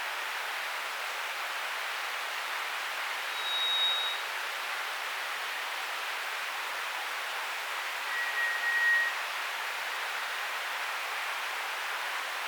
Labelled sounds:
White's Thrush (Zoothera aurea)
- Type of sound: song